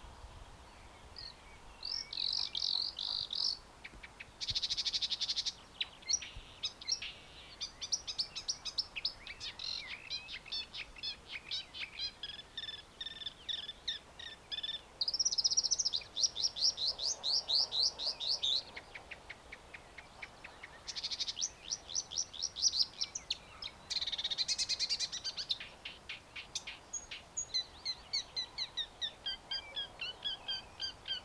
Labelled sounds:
Marsh Warbler (Acrocephalus palustris)
- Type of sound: song